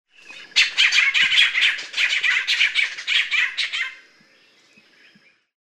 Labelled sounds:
Yellow-throated Leaflove (Atimastillas flavicollis)
- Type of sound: call
- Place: Chiengi-Kaputa road, Luapula province, Zambia
- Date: 2016-09-20 07:00